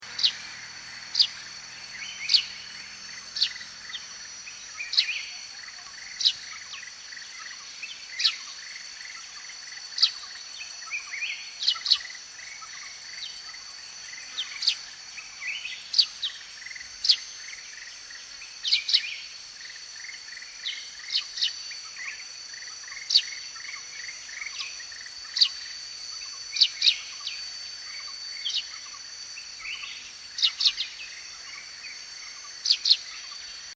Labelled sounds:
Plain-backed Sparrow (Passer flaveolus)
- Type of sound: call
- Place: Khao Yai National Park, Nakhon Ratchasima, Thailand
- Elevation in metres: 780
- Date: 2002-04-20
- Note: In crub near the old restaurant